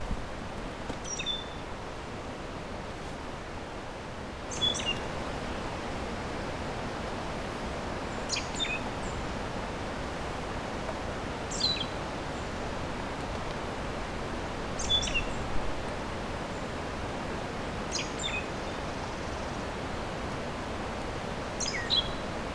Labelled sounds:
Large-footed Finch (Pezopetes capitalis)
- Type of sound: song
- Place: Panama
- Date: 2009-08-16
- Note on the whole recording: track T2248